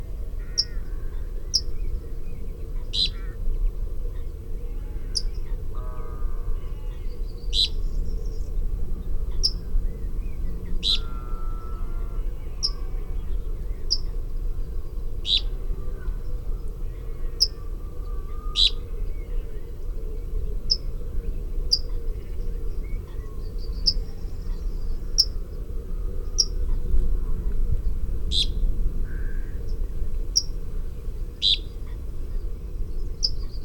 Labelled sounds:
Corn Bunting (Emberiza calandra)
- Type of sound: call
- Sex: male
- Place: Ryedale District (near West Lutton), North Yorkshire, England, United Kingdom
- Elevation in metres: 120
- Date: 2008-07-22 06:00
- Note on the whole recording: Corn bunting calls ... not filtered ... parabolic